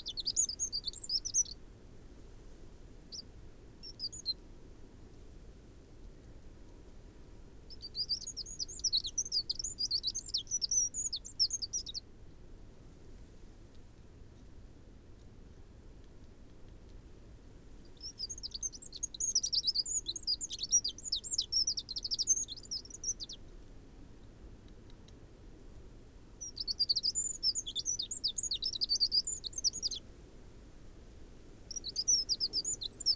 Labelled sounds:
Eurasian Wren (Troglodytes troglodytes)